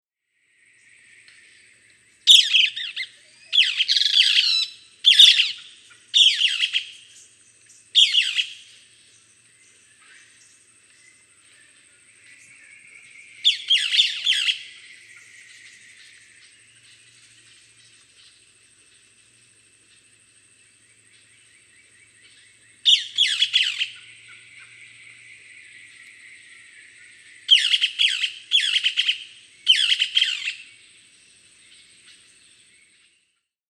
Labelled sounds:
Boat-billed Flycatcher (Megarynchus pitangua)
- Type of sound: call
- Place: La Selva biological station, Heredia, Costa Rica
- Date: 2010-03-13 17:00